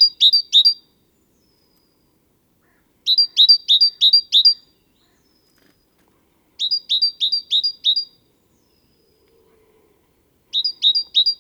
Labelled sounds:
Great Tit (Parus major)
- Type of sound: song